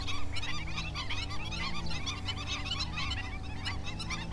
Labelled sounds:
Black-winged Stilt (Himantopus himantopus)
- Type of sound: alarm call, call
- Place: Cherrueix, Ille-et-Vilaine, Bretagne, France
- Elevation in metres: 10
- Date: 2020-05-25 10:00
- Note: Cris et alarmes d'adultes nicheurs à la saline